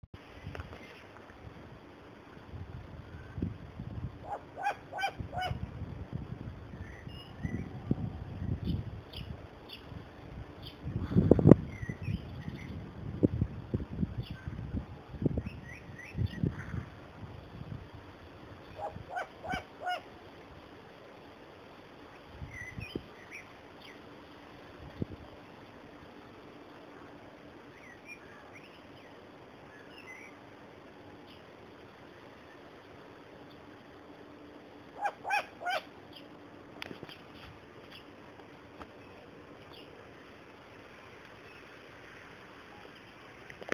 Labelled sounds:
Long-eared Owl (Asio otus)
- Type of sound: alarm call
- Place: Olimp, Municipiul Mangalia, Județul Constanța, Romania
- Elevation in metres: 20
- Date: 2019-06-19 12:30